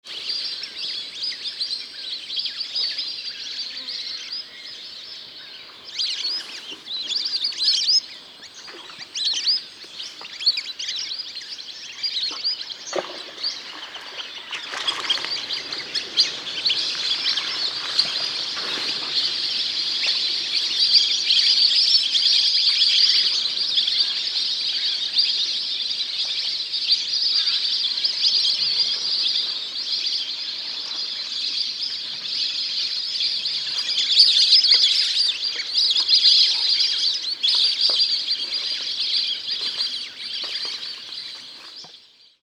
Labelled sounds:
Lesser Whistling Duck (Dendrocygna javanica)
- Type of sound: call
- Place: Prey Veng, Preah Vihear, Cambodia
- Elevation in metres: 90
- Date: 2012-12-26 10:19